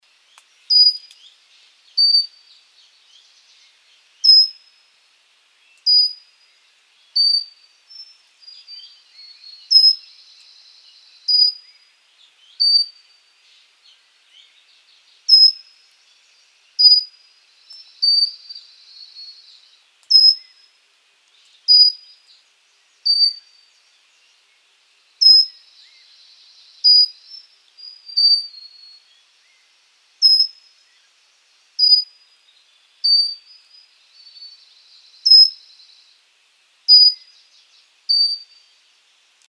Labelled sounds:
Pygmy Cupwing (Pnoepyga pusilla)
- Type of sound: song
- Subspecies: pusilla
- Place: Wawu Shan (entrance road), Sichuan, China
- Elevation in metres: 1600
- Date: 2006-05-02 10:00